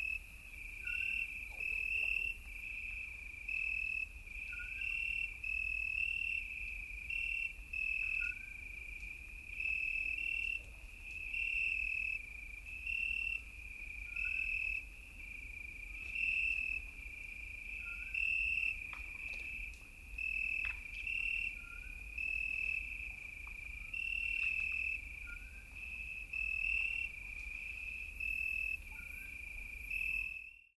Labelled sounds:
Eurasian Scops Owl (Otus scops)
- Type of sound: song